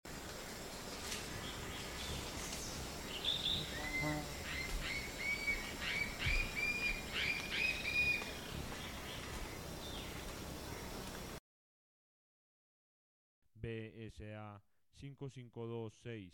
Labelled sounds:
Bronzy Jacamar (Galbula leucogastra)
- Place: PNN Chiribiquete, cunaré- Amú, Colombia
- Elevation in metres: 350
- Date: 2001-01-02